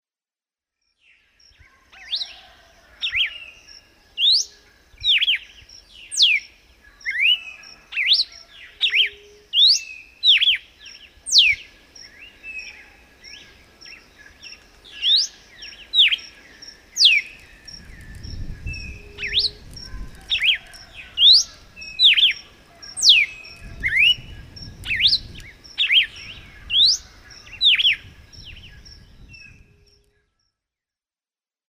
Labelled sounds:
Red-cowled Cardinal (Paroaria dominicana)
- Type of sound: song
- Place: Sento Sé, Bahia., Brazil
- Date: 2010-12-20 4:50